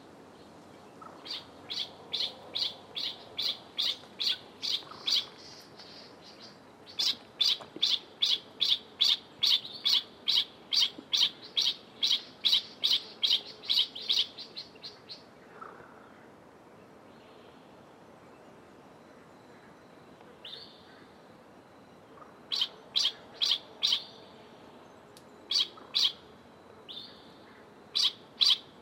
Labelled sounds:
Yellow-breasted Apalis (Apalis flavida)
- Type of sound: call
- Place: Port Alfred, Western District, Eastern Cape, South Africa
- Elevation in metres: 200
- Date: 2019-03-30 07:30
- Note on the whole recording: Bird calling from thick shrubs in the early morning in autumn